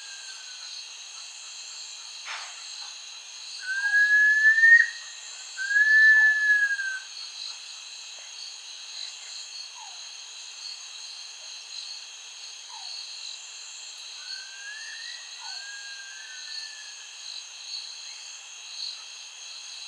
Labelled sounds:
Barred Puffbird (Nystalus radiatus)
- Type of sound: song